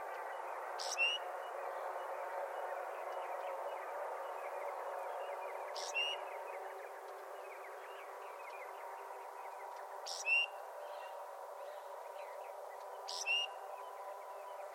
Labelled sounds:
Great Grey Shrike (Lanius excubitor)
- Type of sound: song
- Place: Khariya Bara, Sikar, Rajasthan, India
- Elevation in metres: 340
- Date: 2018-12-30 09:00